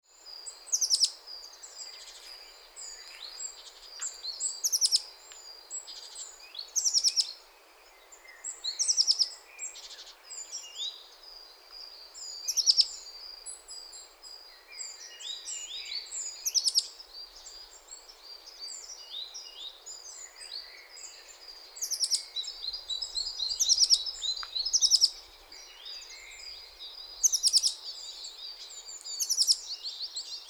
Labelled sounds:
Eurasian Blue Tit (Cyanistes caeruleus)
- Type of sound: call, song
- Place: Gmina Lipowiec Kościelny, mławski, mazowieckie, Poland
- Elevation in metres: 170
- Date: 2017-03-10 08:00